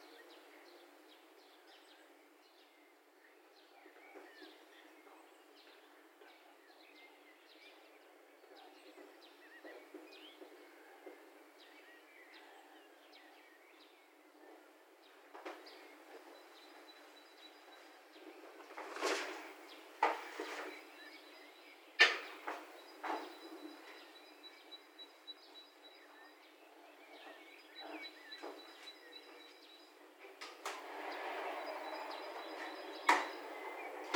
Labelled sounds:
House Sparrow (Passer domesticus)